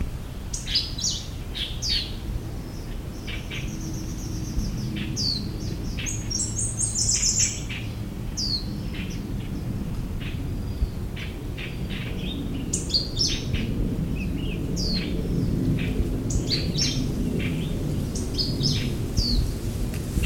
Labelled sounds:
Claudia's Leaf Warbler (Phylloscopus claudiae)
- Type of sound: call, song
- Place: Hong Kong, China
- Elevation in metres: 200
- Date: 2020-01-23 13:30
- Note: ID not 100% certain